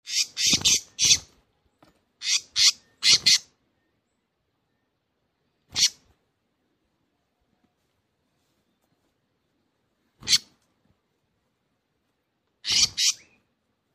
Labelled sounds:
White-eyed Slaty Flycatcher (Melaenornis fischeri)
- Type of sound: call
- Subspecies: nyikensis
- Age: adult
- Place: Mt Hanang Forest Reserve, Manyara Region, Tanzania
- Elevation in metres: 2300
- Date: 2023-05-03 13:10
- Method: in the hand